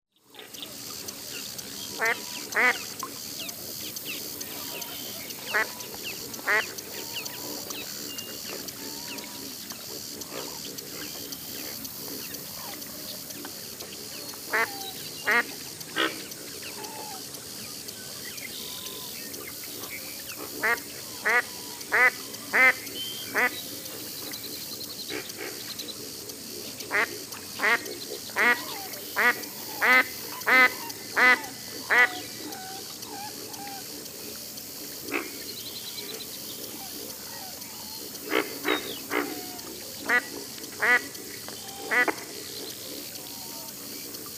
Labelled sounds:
Mottled Duck (Anas fulvigula)
- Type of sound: call
- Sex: female
- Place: River Lakes Conservation Area near Viera, Brevard Co, Florida, United States
- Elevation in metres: 0
- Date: 2018-07-03 07:37
- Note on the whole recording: pair, female calling, pure looking